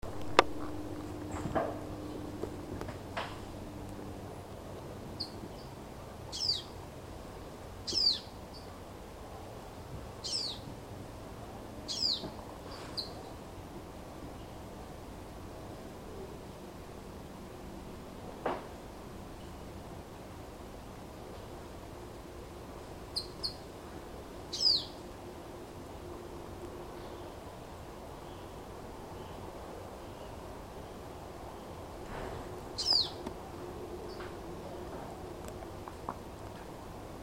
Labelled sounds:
Olive-backed Sunbird (Cinnyris jugularis)
- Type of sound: call
- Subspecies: frenatus
- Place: Australia Cassowary House, Kuranda, Queensland, Australia
- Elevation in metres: 360
- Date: 2013-06-20 08:30